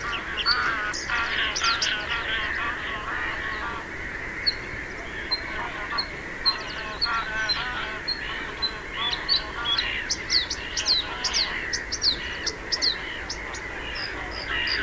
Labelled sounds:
Bluethroat (Luscinia svecica)
- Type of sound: song